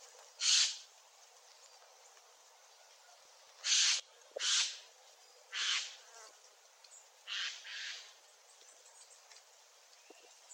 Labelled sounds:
Eurasian Jay (Garrulus glandarius)
- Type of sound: call
- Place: Kupina, Općina Oprisavci, Brodsko-posavska županija, Croatia
- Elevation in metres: 90
- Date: 2021-08-12 09:30
- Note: HPF 500Hz